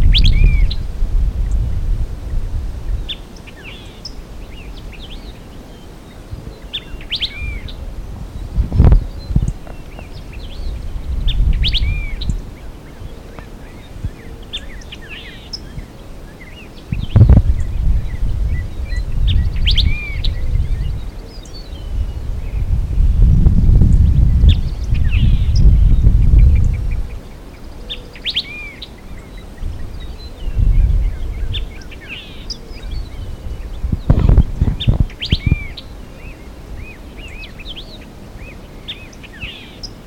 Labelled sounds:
White-eyed Vireo (Vireo griseus)
- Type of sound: song